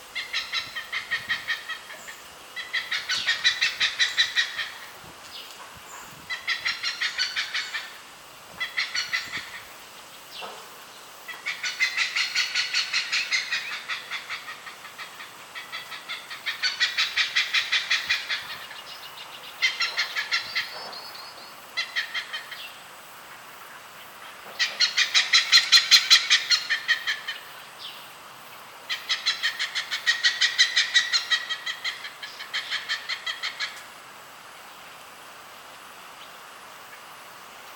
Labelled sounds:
Oriental Pied Hornbill (Anthracoceros albirostris)
- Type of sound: call